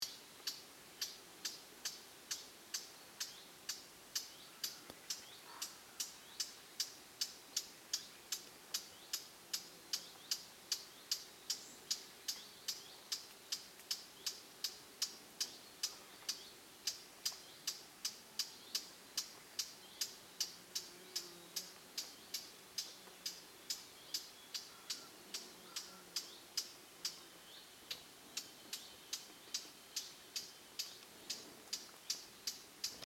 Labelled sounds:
Eurasian Blackcap (Sylvia atricapilla)
- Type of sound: call
- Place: Rõngu Parish, Tartu maakond, Estonia
- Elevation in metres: 40
- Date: 2015-08-28 07:00
- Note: Noise removal in Audacity